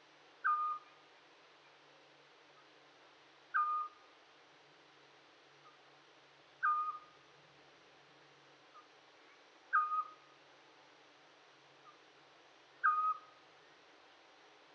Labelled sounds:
Eurasian Scops Owl (Otus scops)
- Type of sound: song